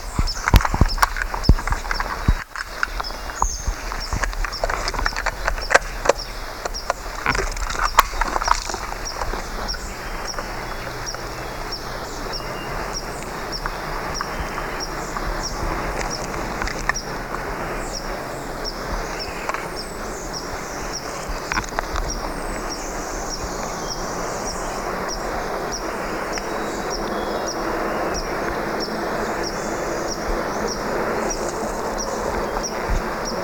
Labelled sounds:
Green-crowned Brilliant (Heliodoxa jacula)
- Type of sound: call
- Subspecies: jamersoni
- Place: Upper road, near Pinas, El Oro, Ecuador
- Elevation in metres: 1200
- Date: 1996-11-20
- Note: 2-3 birds, no adult males